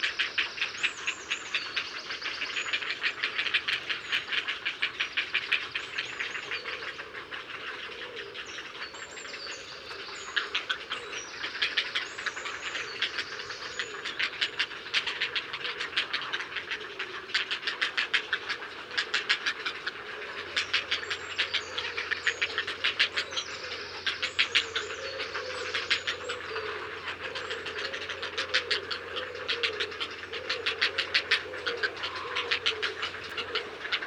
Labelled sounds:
Grey Heron (Ardea cinerea)
- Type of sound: call